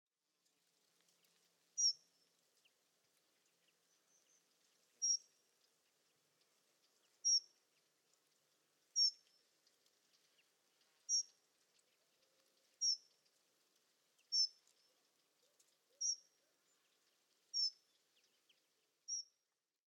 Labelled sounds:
Dunnock (Prunella modularis)
- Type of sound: call
- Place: Baix Camp (near Riudecols), Tarragona, Catalunya, Spain
- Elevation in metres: 480
- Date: 2020-11-21 11:30